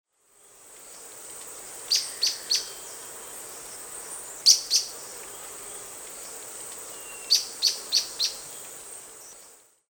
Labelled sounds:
Spotted Antbird (Hylophylax naevioides)
- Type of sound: call
- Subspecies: naevioides
- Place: Esmeraldas: Playa de Oro, village and vicinity, Río Santiago, Ecuador
- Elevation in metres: 80
- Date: 1997-02-18